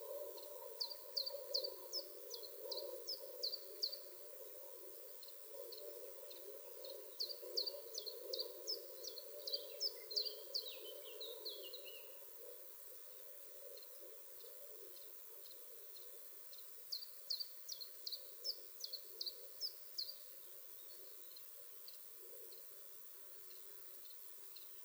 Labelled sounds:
Common Chiffchaff (Phylloscopus collybita)